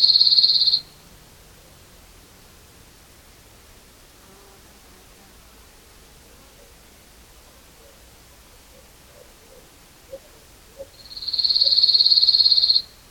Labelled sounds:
Cirl Bunting (Emberiza cirlus)
- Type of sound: song